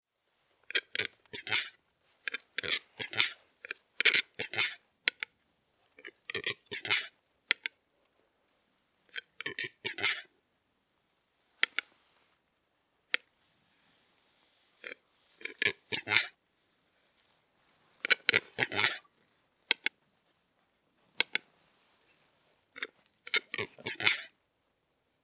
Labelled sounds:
Western Capercaillie (Tetrao urogallus)
- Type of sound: song
- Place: Bellefontaine, Jura, Bourgogne-Franche-Comté, France
- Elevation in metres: 1200
- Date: 2020-12-27 10:00